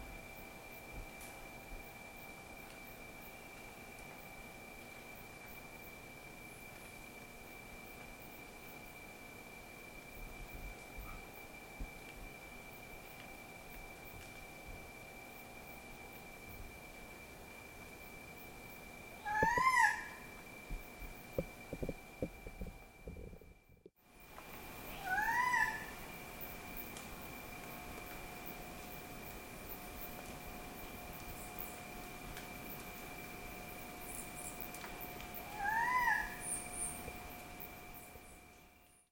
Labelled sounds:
Black-banded Owl (Strix huhula)
- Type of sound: call